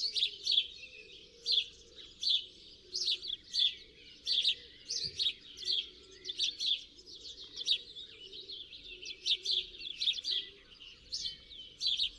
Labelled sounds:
House Sparrow (Passer domesticus)
- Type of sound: call